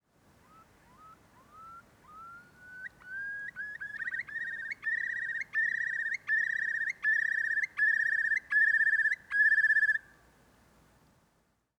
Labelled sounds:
Eurasian Curlew (Numenius arquata)
- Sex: male
- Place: Kvaløyvågen, Tromsø, Troms og Finnmark, Norway
- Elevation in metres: 10
- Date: 2023-05-12 19:00